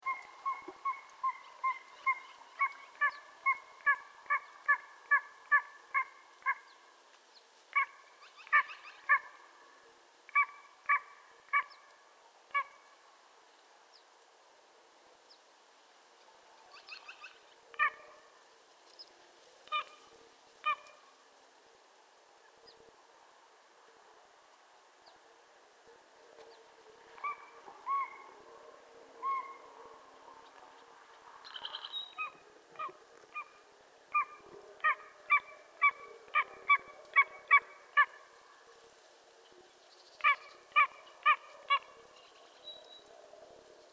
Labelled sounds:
Pied-billed Grebe (Podilymbus podiceps)
- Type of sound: alarm call
- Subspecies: podiceps
- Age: adult
- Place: Río Hardy below Rancho Mil, Baja California, Mexico
- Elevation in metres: 1
- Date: 2021-05-20 15:19
- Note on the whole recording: not seen; (adults with young were seen in the area earlier in XC661844)